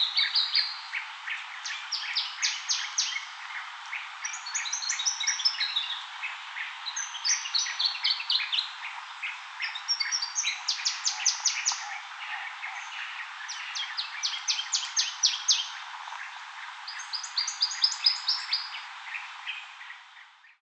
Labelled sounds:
Brown Woodland Warbler (Phylloscopus umbrovirens)
- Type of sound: song